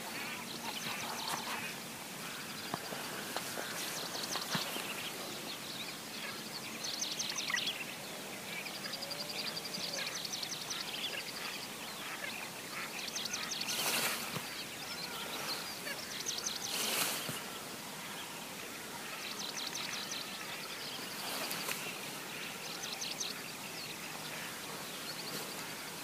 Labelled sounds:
Mountain Pipit (Anthus hoeschi)
- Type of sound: song
- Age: adult
- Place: Sani Pass road, Lesotho
- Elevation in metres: 2900
- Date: 2015-12-19 14:00
- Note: Normalized to -3 db, ends trimmed